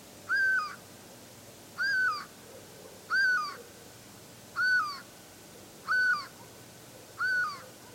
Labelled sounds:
Great Spotted Cuckoo (Clamator glandarius)
- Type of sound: flight call, nocturnal flight call
- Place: Province de Boulemane, Fès-Meknès, Morocco
- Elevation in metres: 950
- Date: 2020-03-30 03:25
- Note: Part of XC539902